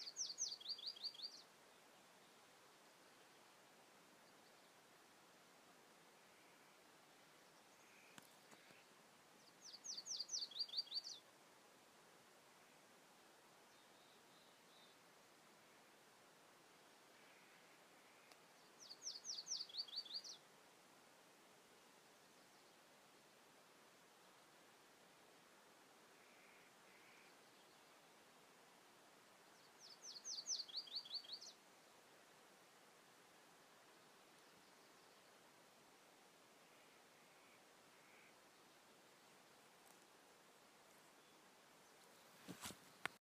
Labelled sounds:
Virginia's Warbler (Leiothlypis virginiae)
- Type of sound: song